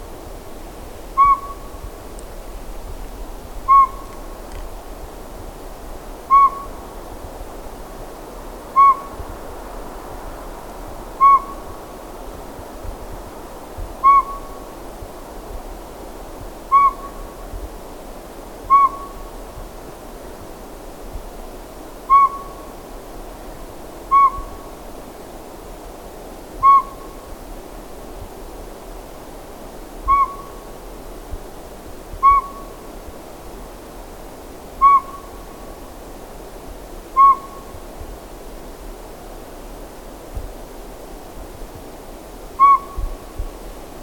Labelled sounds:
Northern Pygmy Owl (Glaucidium californicum)
- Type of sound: call
- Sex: male
- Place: Cloud Burst Summit, San Gabriel Mountains, Los Angeles County, California, United States
- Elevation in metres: 2100
- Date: 2019-05-28 20:14
- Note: Male toots recorded in open forest on a north-facing slope at a range of about 30 meters. Equipment: Sony PCM-M10 and a Sennheiser ME67. Edits: trimmed and normalized to -3 dB